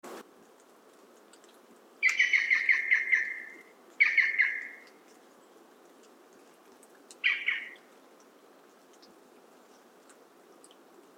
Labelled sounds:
European Green Woodpecker (Picus viridis)
- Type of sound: call
- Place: Augsburg, Siebentischwald, east of past Behringer Hof, Germany
- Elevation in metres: 500
- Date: 2017-07-23 05:30